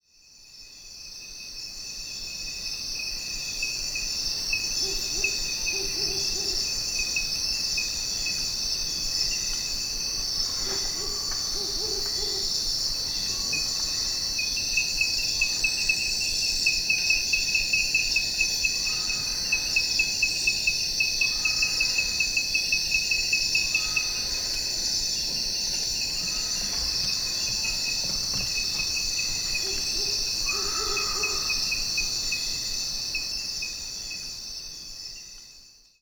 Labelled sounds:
African Wood Owl (Strix woodfordii)
- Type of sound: song
- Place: Gola Rainforest NP, Sierra Leone
- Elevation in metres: 280
- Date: 2023-02-04 04:10